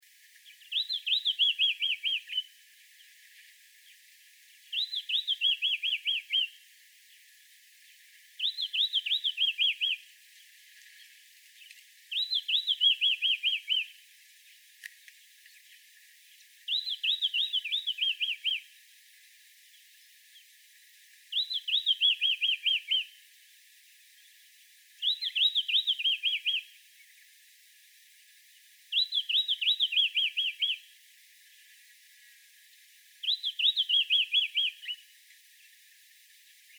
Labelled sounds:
White-browed Scrub Robin (Cercotrichas leucophrys)
- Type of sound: call
- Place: Masuku Lodge, Choma, Southern, Zambia
- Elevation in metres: 1200
- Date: 2017-09-16 11:30